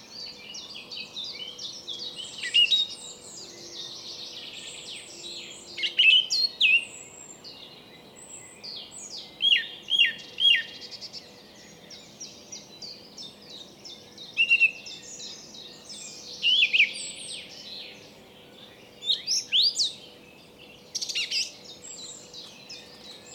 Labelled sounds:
Song Thrush (Turdus philomelos)
- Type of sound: song